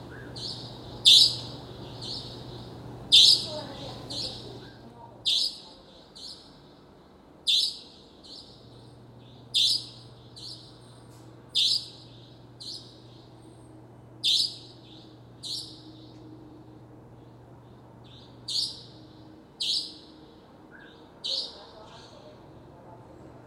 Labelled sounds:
Savanna Nightjar (Caprimulgus affinis)
- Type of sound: song
- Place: Jiadong Township, Taiwan
- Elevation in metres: 10
- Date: 2021-02-16 06:00